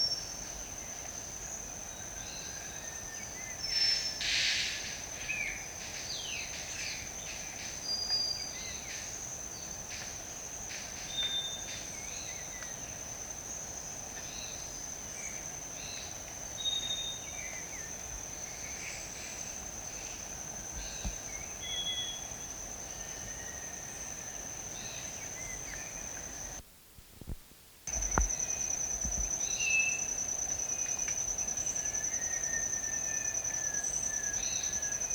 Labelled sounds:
Golden-collared Manakin (Manacus vitellinus)
- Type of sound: song